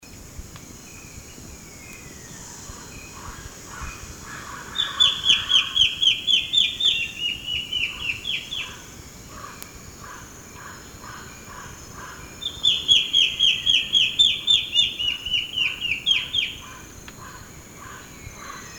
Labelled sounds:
Stub-tailed Antbird (Sipia berlepschi)
- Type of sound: duet
- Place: Esmeraldas: 18.5 road km NNW Alto Tambo, Ecuador
- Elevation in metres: 450
- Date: 1992-02-17